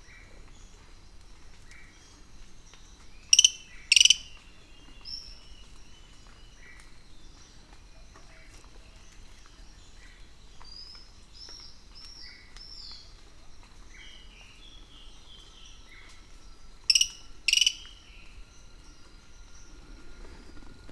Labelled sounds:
Drab-breasted Bamboo Tyrant (Hemitriccus diops)
- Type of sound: song